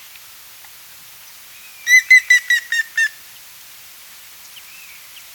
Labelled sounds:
Grey-headed Woodpecker (Picus canus)
- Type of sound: song
- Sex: male
- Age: adult
- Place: Mala Mlaka, City of Zagreb, Croatia
- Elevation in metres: 110
- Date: 2023-10-13 10:30